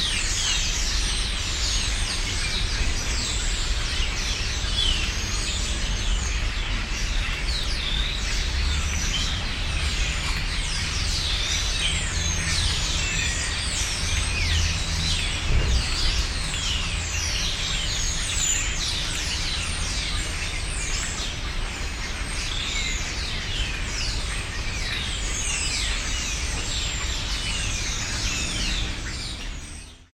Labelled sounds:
Spotless Starling (Sturnus unicolor)